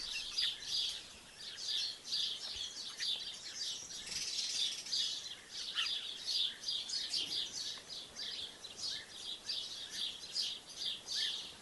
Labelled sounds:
House Sparrow (Passer domesticus)